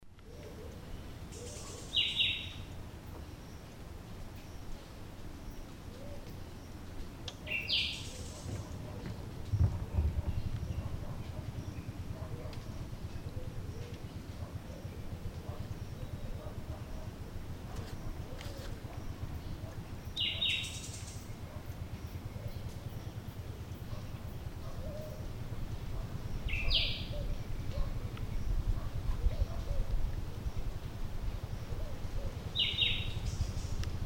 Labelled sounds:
Yucatan Vireo (Vireo magister)
- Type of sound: begging call, song
- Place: Oakridge, Jose Santos Guardiola, Bay Islands, Honduras
- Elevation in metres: 10
- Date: 2014-06-07 08:00
- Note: In mangroves at edge of the bay